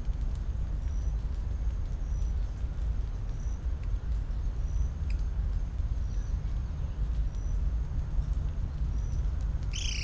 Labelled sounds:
Pale-eyed Pygmy Tyrant (Atalotriccus pilaris)
- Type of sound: song